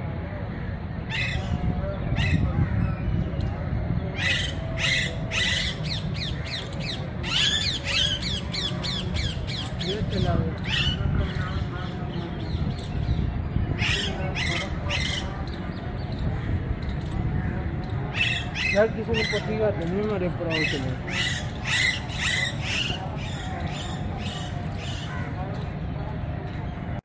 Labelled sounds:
Alexandrine Parakeet (Psittacula eupatria)
- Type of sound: call